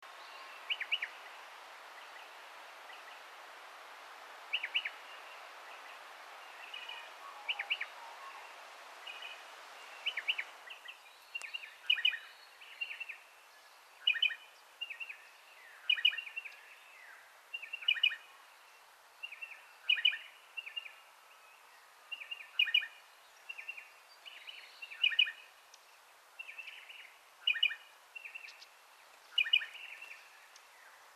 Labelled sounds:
Striated Pardalote (Pardalotus striatus)
- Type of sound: song
- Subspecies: substriatus
- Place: Stirling Range NP, WA, Australia
- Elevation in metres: 230
- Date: 2009-10-23